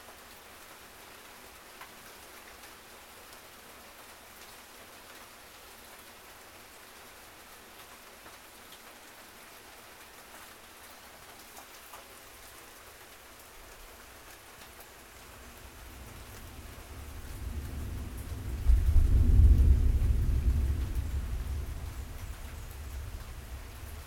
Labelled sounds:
Ameline Swiftlet (Aerodramus amelis)
- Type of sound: masl approx echo location